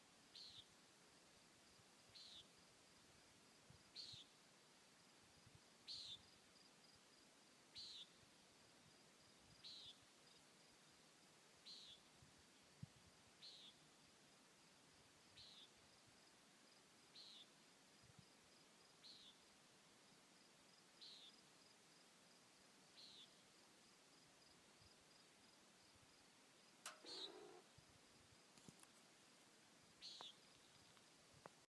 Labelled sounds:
Common Nighthawk (Chordeiles minor)